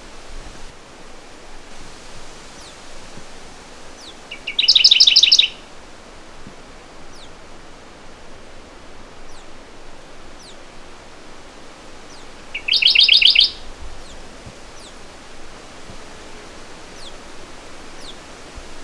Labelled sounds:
Radde's Warbler (Phylloscopus schwarzi)
- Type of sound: song